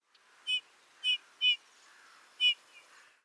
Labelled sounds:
Eurasian Bullfinch (Pyrrhula pyrrhula)
- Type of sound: flight call
- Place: Tartu, Tartu City, Tartu maakond, Estonia
- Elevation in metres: 70
- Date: 2021-01-02 09:00